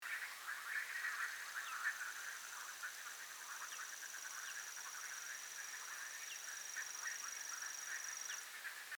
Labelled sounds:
Common Grasshopper Warbler (Locustella naevia)
- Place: Petiville, France
- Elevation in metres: 10
- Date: 2024-04-14 23:00